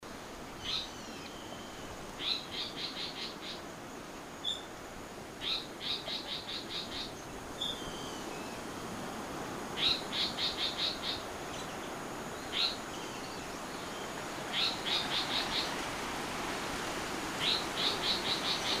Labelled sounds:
Japanese Paradise Flycatcher (Terpsiphone atrocaudata)
- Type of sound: call
- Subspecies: periophthalmica
- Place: Lanyu Island, Taiwan
- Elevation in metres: 40
- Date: 2009-04-21 14:00